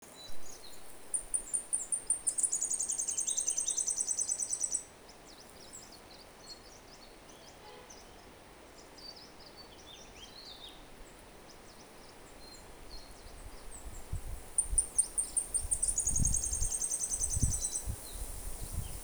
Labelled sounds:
Gansu Leaf Warbler (Phylloscopus kansuensis)
- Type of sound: song
- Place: Hubei, China
- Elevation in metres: 2600
- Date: 2023-05-13 11:08